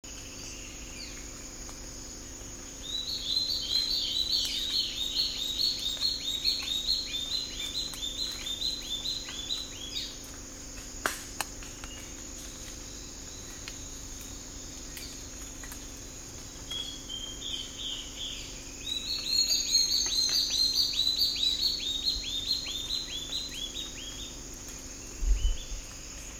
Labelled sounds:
Spot-backed Antbird (Hylophylax naevius)
- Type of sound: song
- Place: Centro de Investigación y Conservación de Río Los Amigos (CICRA), Peru
- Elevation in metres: 260
- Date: 2018-07-04 08:30